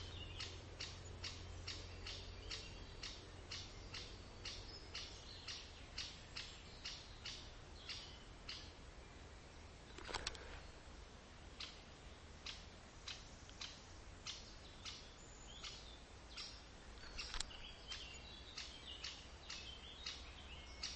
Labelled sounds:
Great Spotted Woodpecker (Dendrocopos major)
- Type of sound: alarm call, call
- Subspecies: pinetorum
- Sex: male
- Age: adult
- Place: Płaza Dolna II. (near Płaza), Powiat chrzanowski, Małopolskie, Poland
- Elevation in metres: 340
- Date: 2021-05-23 12:10